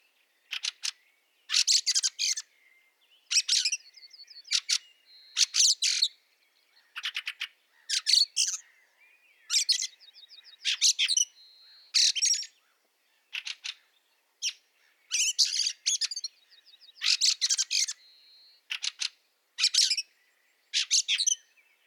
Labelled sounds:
Fieldfare (Turdus pilaris)
- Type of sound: song